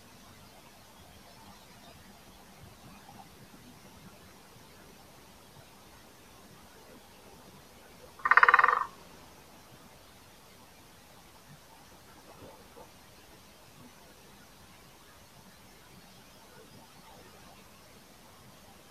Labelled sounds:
Great Spotted Woodpecker (Dendrocopos major)
- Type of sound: drumming